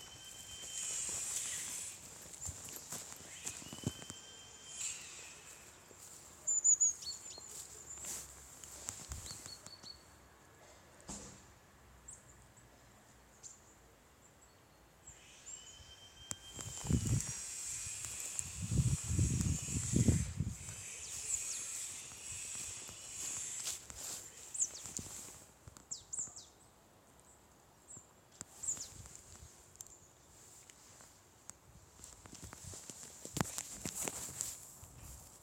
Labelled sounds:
Marsh Tit (Poecile palustris)
- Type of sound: call